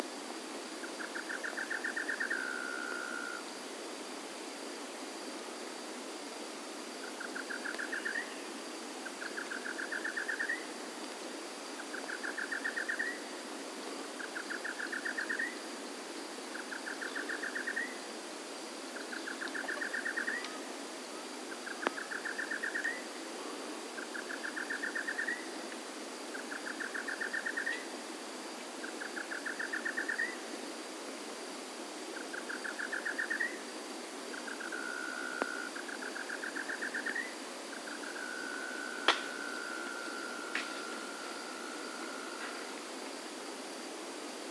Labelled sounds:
Least Nighthawk (Chordeiles pusillus)
- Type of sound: song
- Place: Guayaramerin, Vaca Diez, Departamento del Beni, Bolivia
- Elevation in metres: 140
- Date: 2021-08-16 05:56